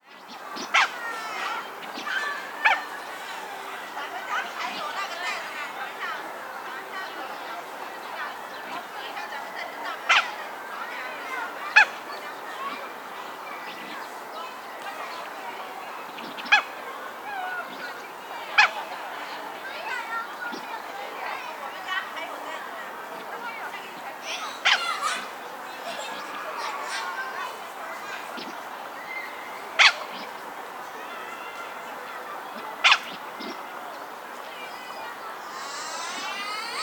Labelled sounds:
Mandarin Duck (Aix galericulata)
- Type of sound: call
- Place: 陶然亭公园, Beijing, Beijing, China
- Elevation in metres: 60
- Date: 2022-10-29 17:01
- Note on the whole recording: birds calling behind the reeds